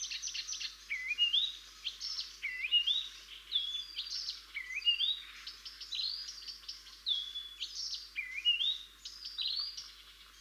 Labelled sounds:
Blyth's Reed Warbler (Acrocephalus dumetorum)
- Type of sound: song